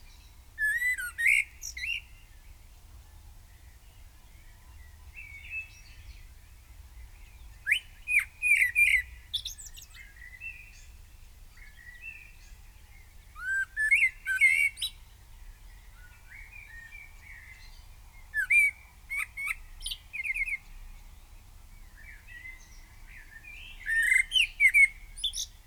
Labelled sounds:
Common Blackbird (Turdus merula)
- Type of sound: song